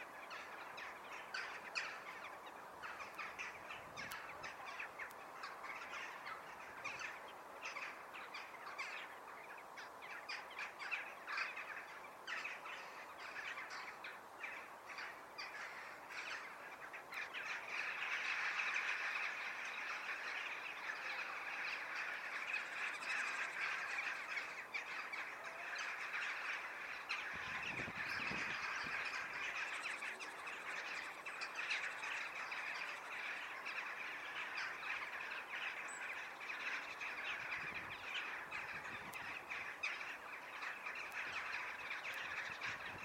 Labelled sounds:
Western Jackdaw (Coloeus monedula)